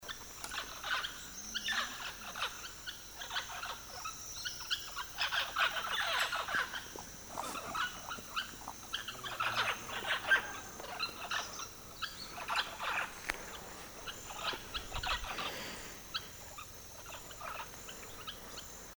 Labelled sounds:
Southern Mealy Amazon (Amazona farinosa)
- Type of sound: call, flight call
- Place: Bosque La Tominejo; Vd La Tominejo - Milán, Caquetá, Colombia
- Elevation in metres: 260
- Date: 2021-08-08 09:00